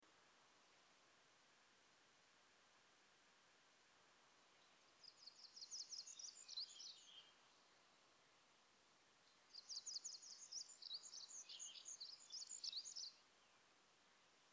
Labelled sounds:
Olive-backed Pipit (Anthus hodgsoni)
- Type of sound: song
- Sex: male
- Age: adult
- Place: 万山朝, Hubei Province Shen Nongjia NR, China
- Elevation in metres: 2500
- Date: 2023-05-13 13:25